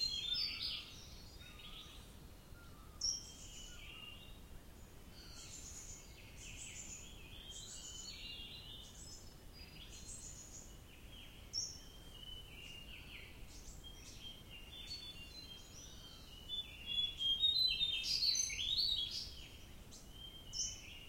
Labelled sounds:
Lesser Shortwing (Brachypteryx leucophris)
- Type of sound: song